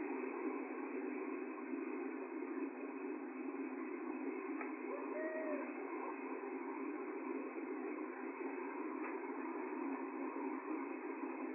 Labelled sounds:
Eurasian Collared Dove (Streptopelia decaocto)